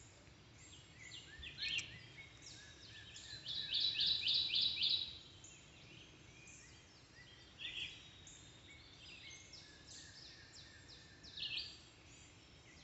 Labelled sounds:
Kentucky Warbler (Geothlypis formosa)
- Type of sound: song